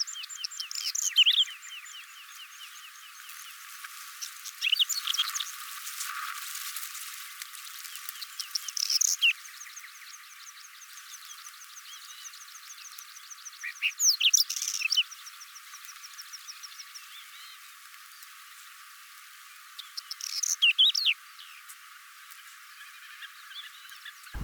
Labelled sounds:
Whinchat (Saxicola rubetra)
- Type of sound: song